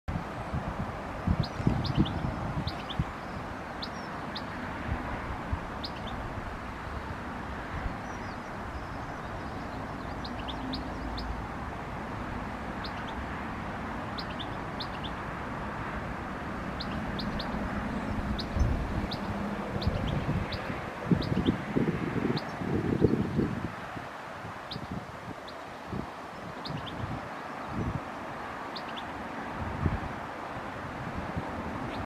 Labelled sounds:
European Goldfinch (Carduelis carduelis)
- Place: Debabarrena (near Mendaro), Gipuzkoa, Euskadi, Spain
- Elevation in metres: 50
- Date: 2021-04-16 11:00
- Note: Prado cercano a población